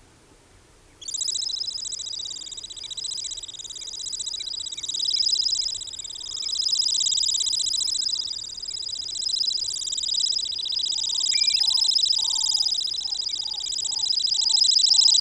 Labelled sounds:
Temminck's Stint (Calidris temminckii)
- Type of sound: song